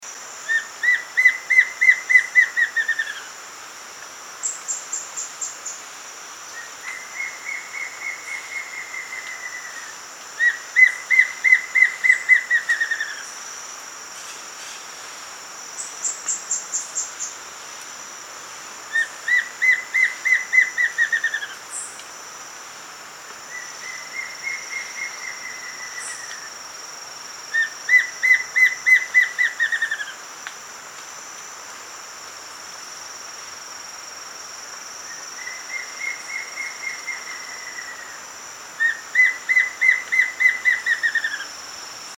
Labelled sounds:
Streak-crowned Antvireo (Dysithamnus striaticeps)
- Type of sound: song
- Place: Braulio Carillo NP, San José, Costa Rica
- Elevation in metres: 480
- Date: 2019-01-30